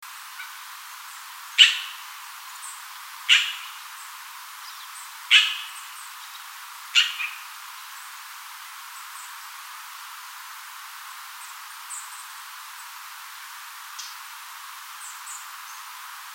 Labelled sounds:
Canada Jay (Perisoreus canadensis)
- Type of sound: call
- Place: Mt St. Helens Forest Learning Center, Cowlitz County, Washington, United States
- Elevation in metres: 800
- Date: 2020-10-04 12:24